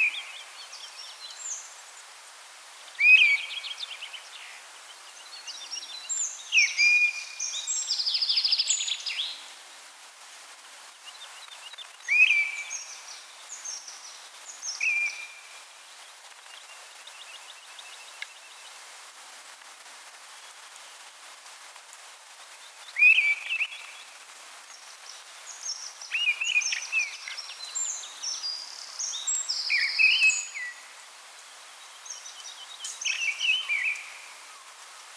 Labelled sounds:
Mistle Thrush (Turdus viscivorus)
- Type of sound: song